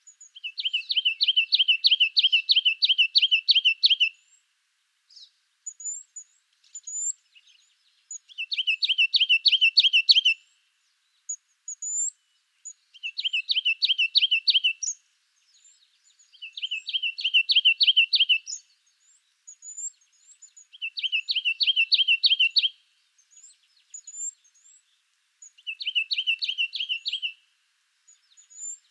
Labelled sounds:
Ruby-crowned Kinglet (Corthylio calendula)
- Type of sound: song